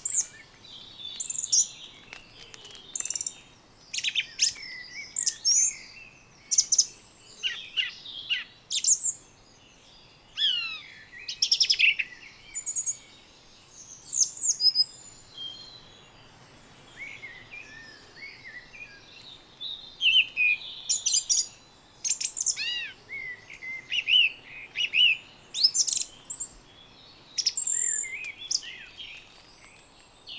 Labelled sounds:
Song Thrush (Turdus philomelos)
- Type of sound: song